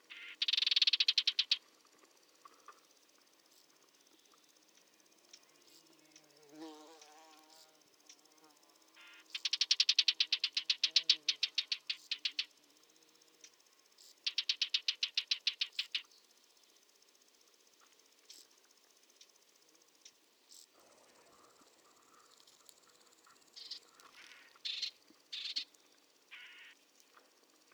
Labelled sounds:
Barred Warbler (Curruca nisoria)
- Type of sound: call, flight call, rattle
- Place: Türju, Saaremaa Parish, Saare maakond, Estonia
- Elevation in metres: 0
- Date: 2020-07-10 10:00